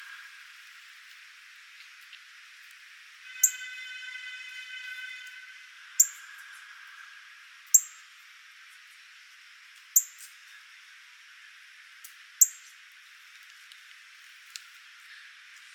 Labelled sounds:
Northern Cardinal (Cardinalis cardinalis)
- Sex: male
- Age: adult, uncertain
- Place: New York, New York County, New York, United States
- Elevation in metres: 20
- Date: 2022-09-21 18:39